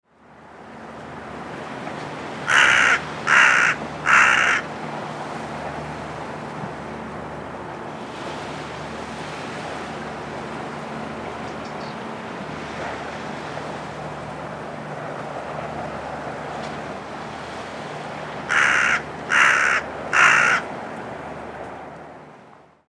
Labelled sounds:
Hooded Crow (Corvus cornix)
- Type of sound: call
- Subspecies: pallescens
- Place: Mangrove Bay, Al Qusair, Egypt
- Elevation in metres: 0
- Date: 2010-11-05 06:50
- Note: Bird foraging near a hotel on red sea coast. Recording equipment: Telinga Pro 7 Stereo Dat mic, Tascam HD P2